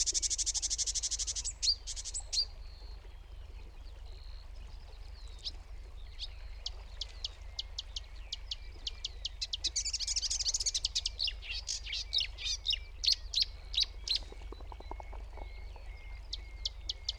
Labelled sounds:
Marsh Warbler (Acrocephalus palustris)
- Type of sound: song